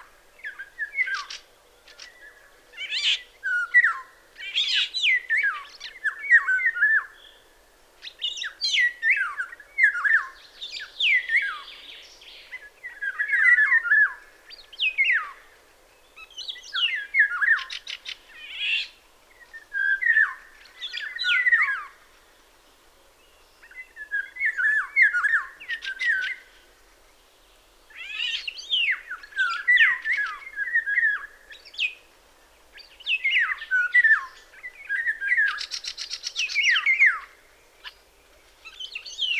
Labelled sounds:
Eurasian Golden Oriole (Oriolus oriolus)